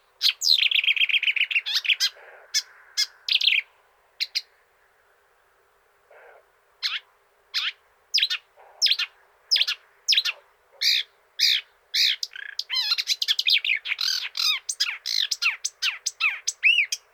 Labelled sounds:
Marsh Warbler (Acrocephalus palustris)
- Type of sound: song